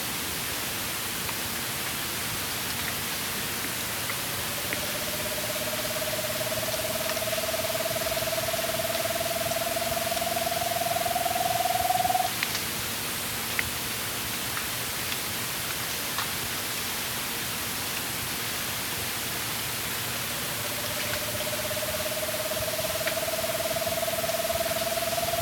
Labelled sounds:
Giant Antpitta (Grallaria gigantea)
- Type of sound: song